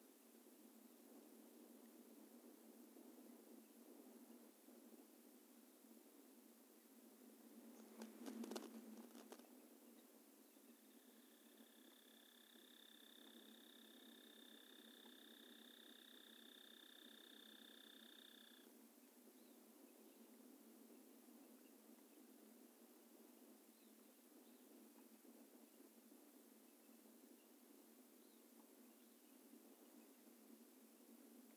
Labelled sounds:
Paramo Tapaculo (Scytalopus opacus)
- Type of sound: song